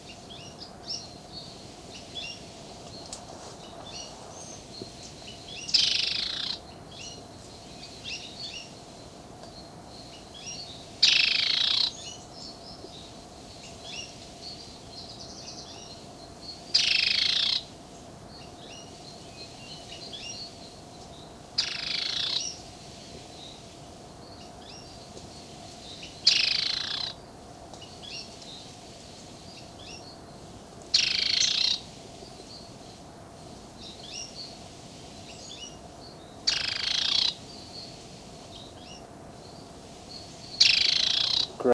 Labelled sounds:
Grey-headed Antbird (Ampelornis griseiceps)
- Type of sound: song